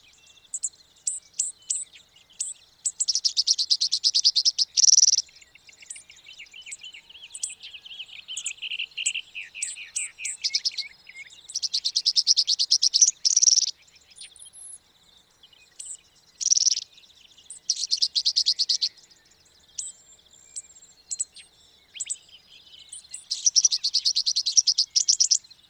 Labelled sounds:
Worthen's Sparrow (Spizella wortheni)
- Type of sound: dawn song